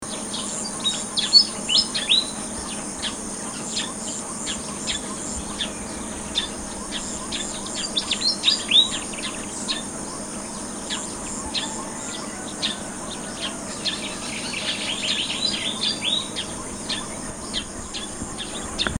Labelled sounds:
Malaysian Pied Fantail (Rhipidura javanica)
- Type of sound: song
- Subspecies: longicauda
- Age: adult
- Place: Kinabatangan District (near Kinabatangan), Bahagian Sandakan, Sabah, Malaysia
- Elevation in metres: 10
- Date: 2022-05-27 06:00